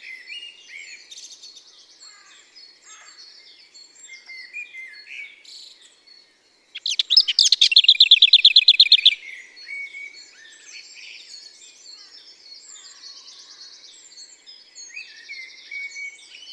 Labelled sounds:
Lesser Whitethroat (Curruca curruca)
- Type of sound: song